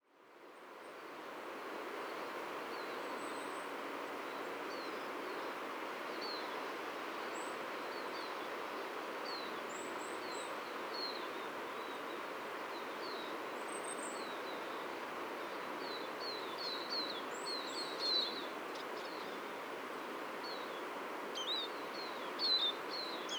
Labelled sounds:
Eurasian Siskin (Spinus spinus)
- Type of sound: call, flight call
- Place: Hällögern; Västerbotten, Sweden
- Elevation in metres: 0
- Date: 2023-09-19 07:00
- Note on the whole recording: Migrants over the island, passing southwest during a heavy passage of the species